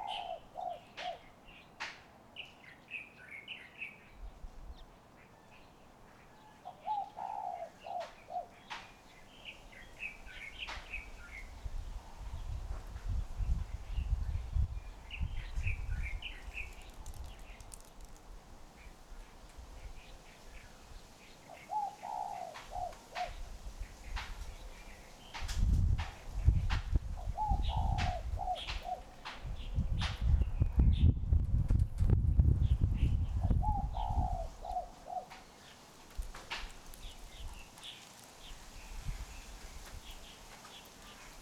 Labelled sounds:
Spotted Dove (Spilopelia chinensis)
- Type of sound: song